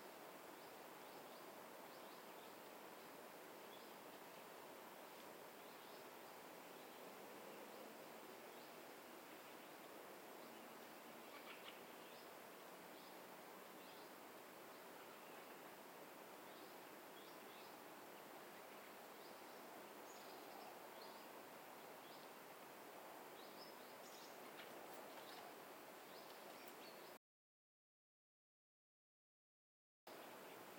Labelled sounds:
Fieldfare (Turdus pilaris)